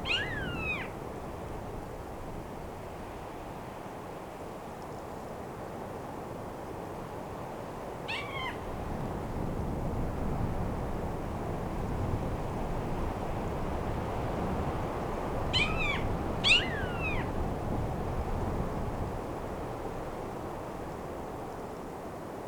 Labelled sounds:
Siberian Jay (Perisoreus infaustus)